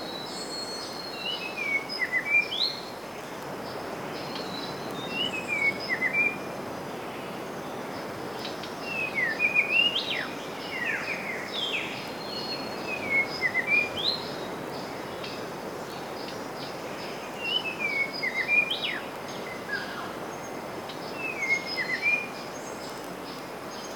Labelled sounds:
White-vented Shama (Copsychus niger)